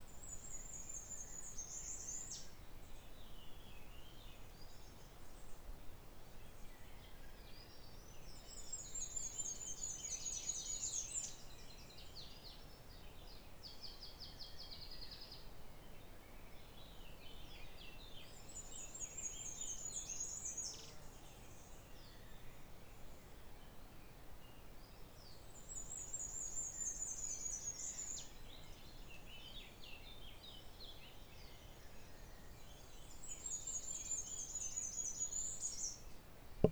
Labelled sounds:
Goldcrest (Regulus regulus)
- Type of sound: song
- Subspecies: sanctaemariae
- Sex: male
- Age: adult
- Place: Barreiro da Faneca, Vila do Porto, Azores, Portugal
- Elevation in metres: 220
- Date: 2023-04-30 14:09